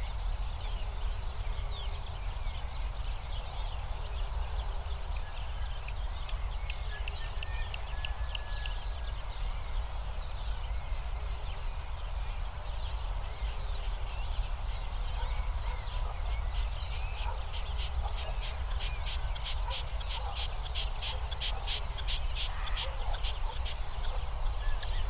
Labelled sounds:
Great Tit (Parus major)
- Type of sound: song